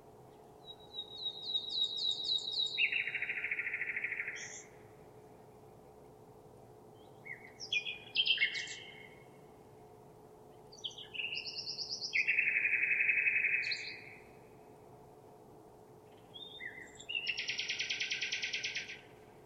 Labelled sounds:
Common Nightingale (Luscinia megarhynchos)
- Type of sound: song